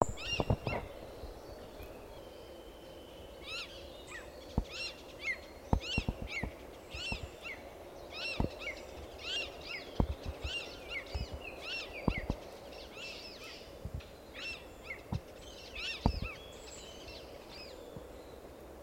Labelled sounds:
Pacific Baza (Aviceda subcristata)
- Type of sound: call
- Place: oelnasi Timor, Indonesia
- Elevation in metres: 500
- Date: 2015-09-25 09:30
- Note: Two birds in flight